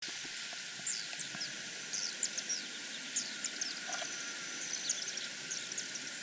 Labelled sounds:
Band-rumped Swift (Chaetura spinicaudus)
- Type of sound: flight call
- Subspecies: spinicaudus
- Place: São Miguel do Guamá, Pará, Brazil
- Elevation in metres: 10
- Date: 2012-11-13 07:00
- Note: FCF2357 - Fonoteca Casa da Floresta